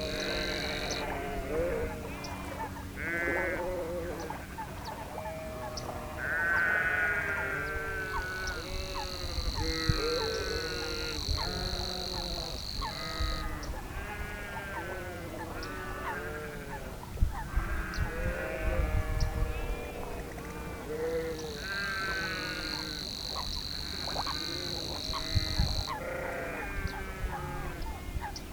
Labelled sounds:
Savi's Warbler (Locustella luscinioides)
- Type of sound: song